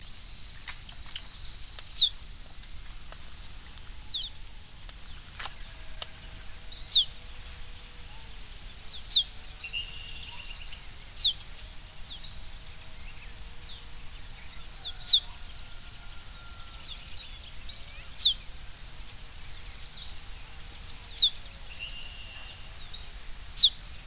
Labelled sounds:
Morelet's Seedeater (Sporophila morelleti)
- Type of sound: call
- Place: Tziscao, Chiapas, Mexico
- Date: 2003-04-12 10:00
- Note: ID certainty 100%. (Archiv. tape 166 side A track 11 seq. A)